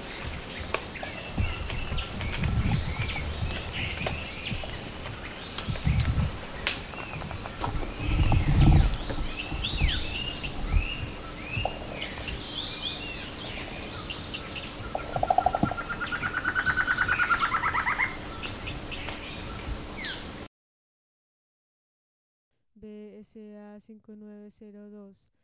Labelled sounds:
Amazonian Antshrike (Thamnophilus amazonicus)